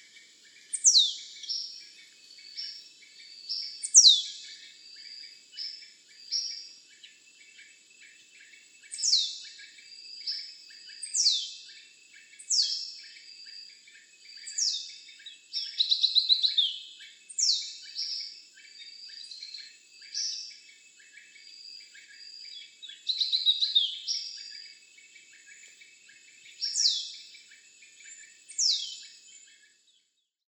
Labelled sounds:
Fulvous Shrike-Tanager (Lanio fulvus)
- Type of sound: call